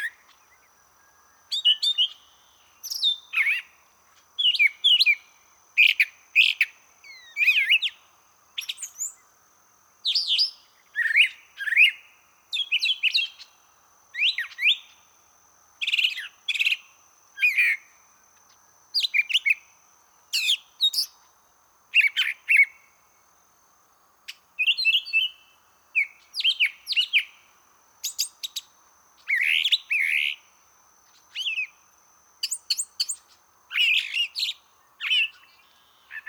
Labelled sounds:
Brown Thrasher (Toxostoma rufum)
- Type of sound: song